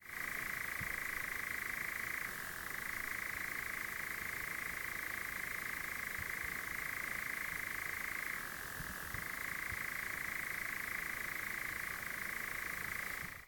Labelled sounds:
European Nightjar (Caprimulgus europaeus)
- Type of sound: song
- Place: Rajasuo, Mynämäki, Southwest Finland, Finland
- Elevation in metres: 60
- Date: 2021-06-14 00:57